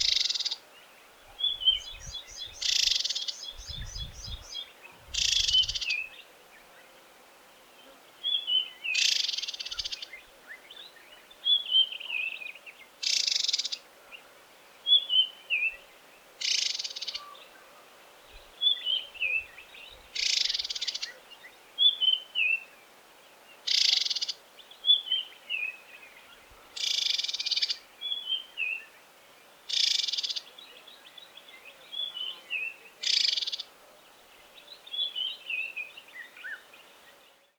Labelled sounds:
White-browed Scrub Robin (Cercotrichas leucophrys)
- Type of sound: call